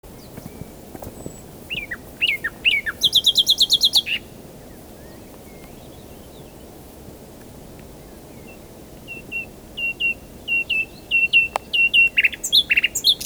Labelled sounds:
Common Nightingale (Luscinia megarhynchos)
- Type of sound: song
- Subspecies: golzii
- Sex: male
- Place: Zhabagly, Tulkibas, South Kazakhstan, Kazakhstan
- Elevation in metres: 1900
- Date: 2014-05-14 04:30